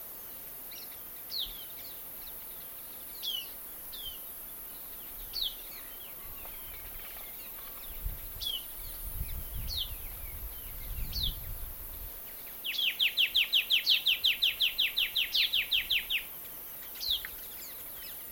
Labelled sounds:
White-shouldered Triller (Lalage sueurii)
- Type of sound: song